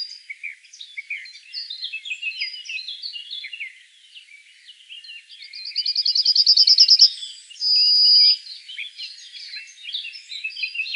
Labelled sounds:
Yellowhammer (Emberiza citrinella)
- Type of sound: song